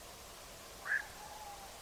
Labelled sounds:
Black-crowned Night Heron (Nycticorax nycticorax)
- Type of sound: nocturnal flight call
- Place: Arrondissement de Poitiers (near Liniers), Vienne, Nouvelle-Aquitaine, France
- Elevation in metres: 130
- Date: 2022-03-30 02:00